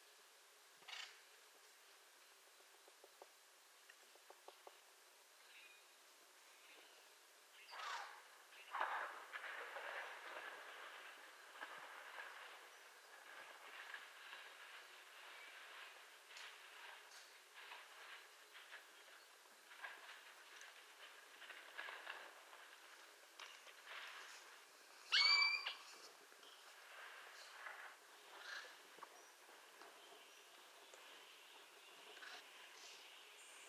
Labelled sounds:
Eared Quetzal (Euptilotis neoxenus)
- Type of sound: call